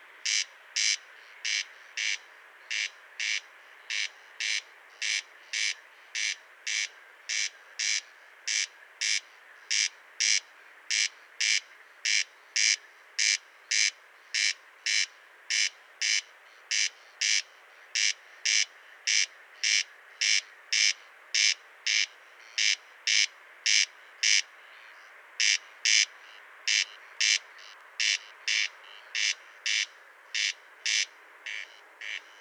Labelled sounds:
Corn Crake (Crex crex)
- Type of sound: song